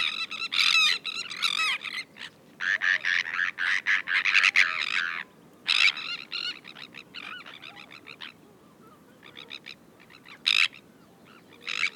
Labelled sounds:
Sandwich Tern (Thalasseus sandvicensis)